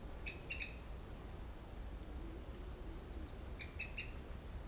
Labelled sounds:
White-bellied Tody-Tyrant (Hemitriccus griseipectus)
- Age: adult
- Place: Apa do Amapá, Marina do Monteiro, Rio Branco, Acre, Brazil
- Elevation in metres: 160
- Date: 2020-12-02 10:00